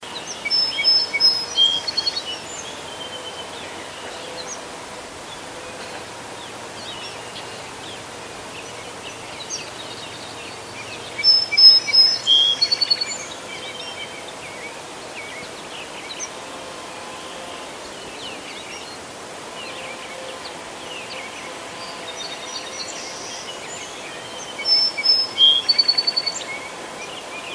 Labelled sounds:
Song Sparrow (Melospiza melodia)
- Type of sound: song
- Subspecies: melodia
- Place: Croton Point Park, Croton-on-Hudson, Westchester County, New York, United States
- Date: 2013-05-04 9:30
- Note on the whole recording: Foreground male giving a very pleasant song. At least two other males in background; may be a small colony?